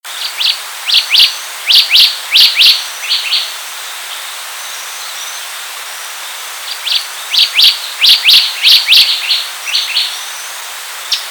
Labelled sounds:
Evergreen Forest Warbler (Bradypterus lopezi)
- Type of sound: song
- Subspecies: usambarae
- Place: Kisinga Rugaro Forest Reserve (aka - Kisinga Lugano), Tanzania
- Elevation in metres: 1770
- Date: 1992-01-29 06:12
- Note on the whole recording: Two birds singing - the classic typical slow song type. After 11, 17, 25 etc. seconds a hard "teck" is heard - that is the call of this species. According to Kennerley&Pearson (2010) (fantastic book - highly recommendable) the subspecies in the eastern arc and therefore also in Kisinga R. FR is usambarae - like in Mackworth-Praed&Grant